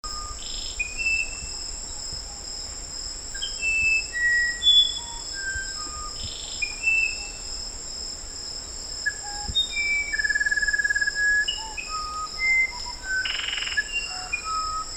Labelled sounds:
Musician Wren (Cyphorhinus arada)
- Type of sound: song
- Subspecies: griseolateralis
- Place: Trairão, Para, Brazil
- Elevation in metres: 110
- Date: 2013-09-26 10:00